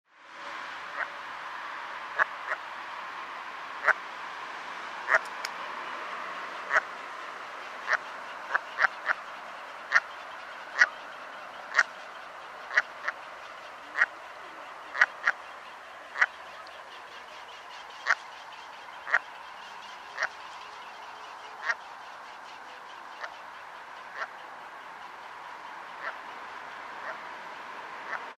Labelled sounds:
Brant Goose (Branta bernicla)
- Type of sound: flight call
- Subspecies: bernicla
- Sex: female, male
- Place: Półwysep Helski, Poland
- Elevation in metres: 0
- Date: 2018-10-06 17:00
- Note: 4 birds in flight - probably 2f and 2m